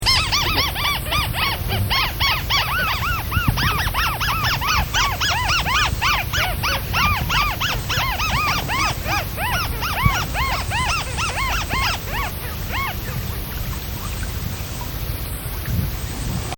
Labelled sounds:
White-browed Crake (Poliolimnas cinereus)
- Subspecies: cinerea
- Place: Pematanggadung, West Kalimantan, Borneo, Indonesia
- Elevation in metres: 10
- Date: 2008-12-03 9:07